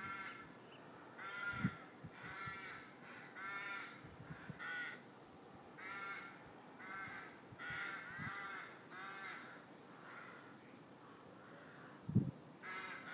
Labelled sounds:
Rook (Corvus frugilegus)